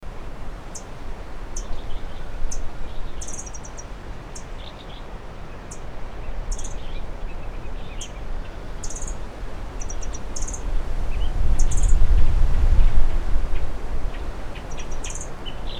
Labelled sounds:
Red Fody (Foudia madagascariensis)
- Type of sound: call
- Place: Antsiranana Urban, Antsiranana Province, Madagascar
- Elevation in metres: 1
- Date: 2020-08-19 07:30
- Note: Calling from mature coastal mangroves. Same individual as XC583893